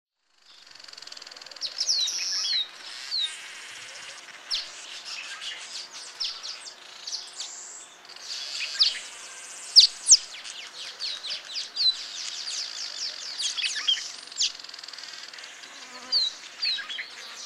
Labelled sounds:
Southern Masked Weaver (Ploceus velatus)
- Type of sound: call, song
- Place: Namibgrens guest farm, Namibia
- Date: 2016-11-06 9:00